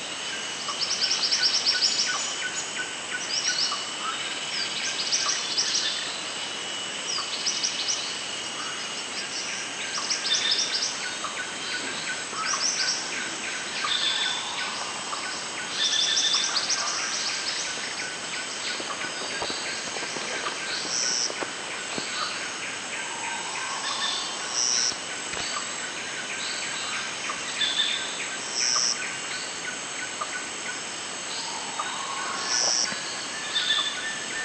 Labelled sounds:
Red-billed Malkoha (Zanclostomus javanicus)
- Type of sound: call
- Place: Johor (near Mersing), Johor, Malaysia
- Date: 2019-04-14 08:59
- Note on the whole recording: The low frequency cluck and guttural call is from the Malkoha. About 5 seconds spliced out after 0:08 because I was talking (malkoha did not call during that period). It cocked its tail up and down during the single note clucks and made the guttural call whenever it flew or hopped around the branch